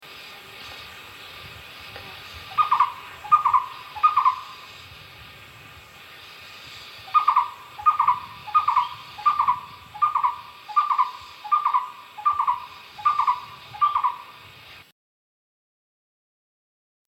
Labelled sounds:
Moustached Barbet (Psilopogon incognitus)
- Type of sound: song
- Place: Kaeng Krachan, Thailand